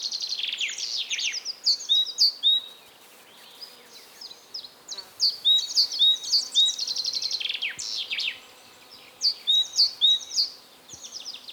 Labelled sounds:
Great Tit (Parus major)
- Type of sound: song